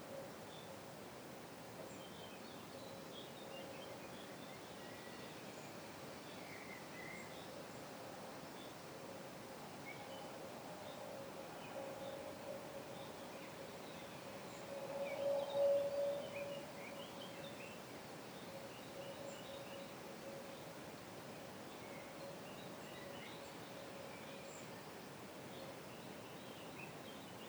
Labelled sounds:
Eurasian Blackcap (Sylvia atricapilla)
- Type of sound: song